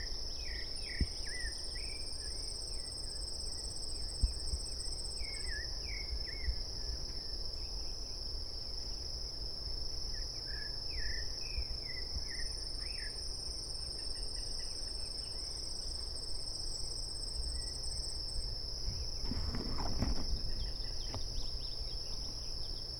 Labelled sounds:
Gilded Sapphire (Hylocharis chrysura)
- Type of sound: song
- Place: Área Cataratas, Parque Nacional Iguazú, Argentina
- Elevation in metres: 180
- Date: 2022-12-07 06:40